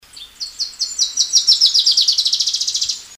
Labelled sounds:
Black-crested Warbler (Myiothlypis nigrocristata)
- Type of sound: song
- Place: Reserva Ibanasca, Ibagué -Tolima, Colombia
- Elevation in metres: 2400
- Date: 2006-08-23 08:40